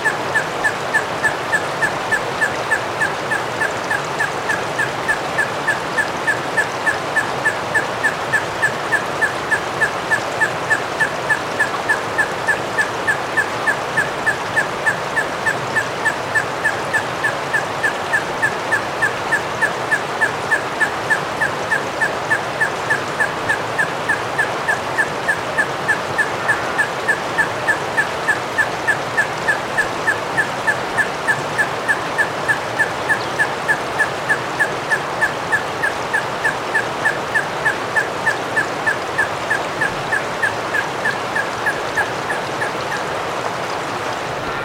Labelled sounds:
Large-footed Tapaculo (Scytalopus macropus)
- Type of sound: song